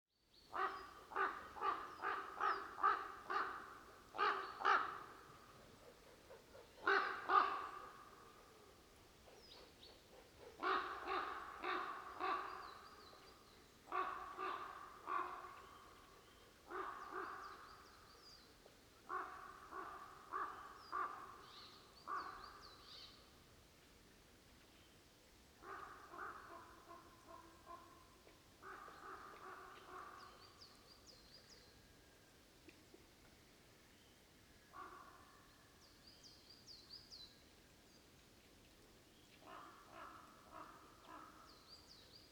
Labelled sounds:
Northern Raven (Corvus corax)
- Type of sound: flight call
- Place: Escouloubre, Aude, Occitanie, France
- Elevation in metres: 1700
- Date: 2024-01-01 08:15
- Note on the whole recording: High-pass filtered. ls14 + em172 stereo module